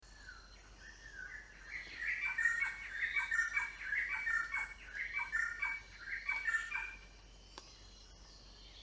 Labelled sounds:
Greater Racket-tailed Drongo (Dicrurus paradiseus)
- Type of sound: call
- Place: Taman Negara National Park, Malaysia
- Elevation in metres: 110
- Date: 2018-08-02 06:59
- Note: The bird was not seen